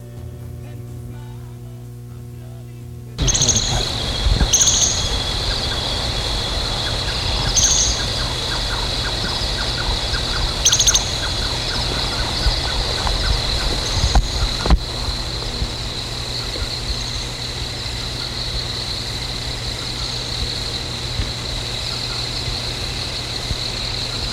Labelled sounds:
Bukidnon Woodcock (Scolopax bukidnonensis)
- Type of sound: song
- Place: Mount Kitanglad Range Natural Park (near Malaybalay City), Bukidnon, Northern Mindanao, Philippines
- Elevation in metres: 1700
- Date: 1997-02-05 19:00
- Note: roding